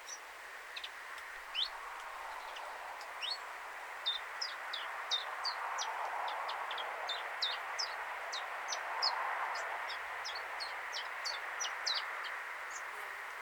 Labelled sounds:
Common Chiffchaff (Phylloscopus collybita)
- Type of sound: subsong